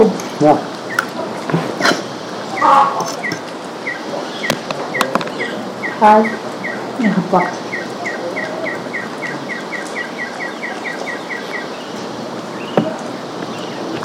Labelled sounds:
Black-striped Sparrow (Arremonops conirostris)
- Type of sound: song
- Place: Fortuna Forest Reserve, Chiriquí, Panama
- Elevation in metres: 1400
- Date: 2012-08-24